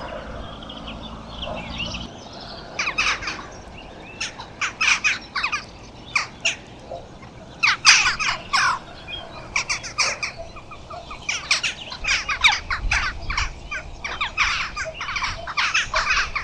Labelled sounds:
Western Jackdaw (Coloeus monedula)
- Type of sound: call